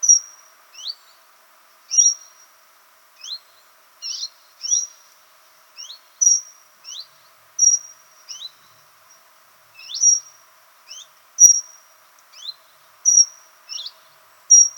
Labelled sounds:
Common Chiffchaff (Phylloscopus collybita)
- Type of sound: call